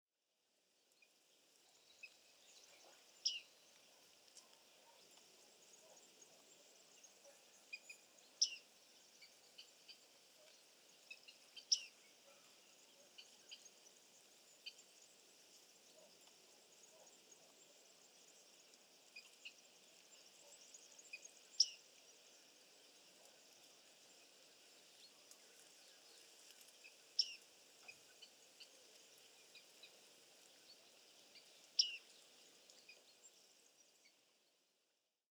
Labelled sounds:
Bearded Reedling (Panurus biarmicus)
- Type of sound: call
- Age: adult
- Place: Flix, La Ribera d'Ebre, Catalunya, Spain
- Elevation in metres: 40
- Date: 2024-03-10 14:20